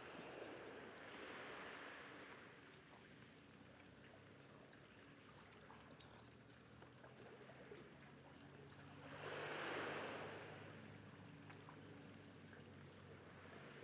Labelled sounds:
Black Guillemot (Cepphus grylle)